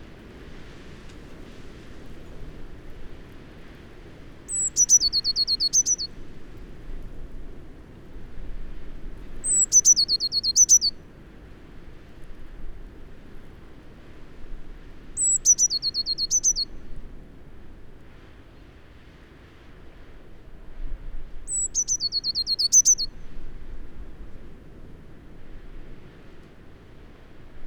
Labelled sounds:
Eurasian Blue Tit (Cyanistes caeruleus)
- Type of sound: call